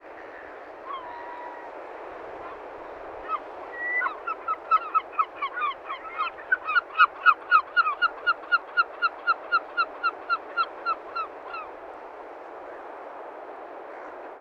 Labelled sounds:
Kelp Gull (Larus dominicanus)
- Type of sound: call
- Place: Kurnell, New South Wales, Australia
- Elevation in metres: 0
- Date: 2016-10-06 13:00
- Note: Two birds interacting on sea shelf